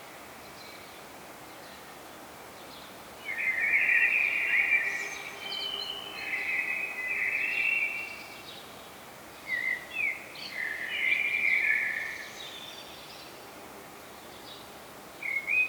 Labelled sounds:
Common Blackbird (Turdus merula)
- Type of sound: song